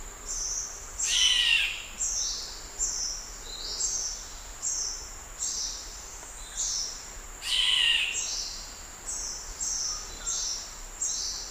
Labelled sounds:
Sao Tome Oriole (Oriolus crassirostris)
- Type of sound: call
- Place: Monte Carmo, Sao Tome
- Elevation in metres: 130
- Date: 2016-08-11 10:00